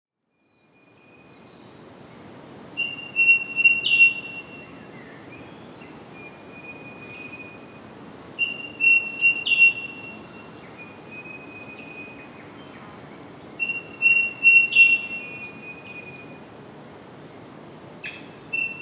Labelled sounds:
Green Rosella (Platycercus caledonicus)
- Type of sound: song
- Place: Nietta, Central Coast Council, Tasmania, Australia
- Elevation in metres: 500
- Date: 2020-11-23 17:30